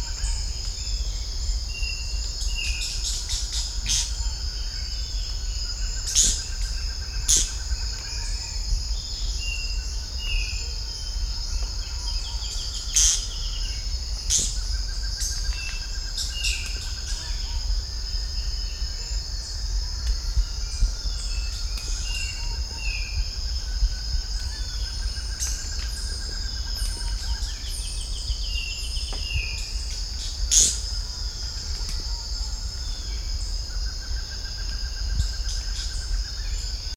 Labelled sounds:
Red-capped Manakin (Ceratopipra mentalis)
- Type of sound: leksounds